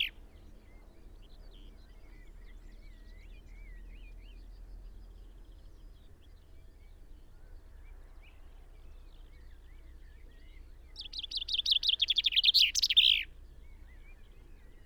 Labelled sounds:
Common Chaffinch (Fringilla coelebs)
- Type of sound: song